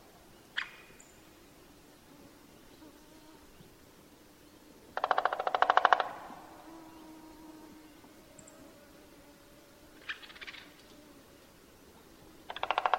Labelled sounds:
Eurasian Three-toed Woodpecker (Picoides tridactylus)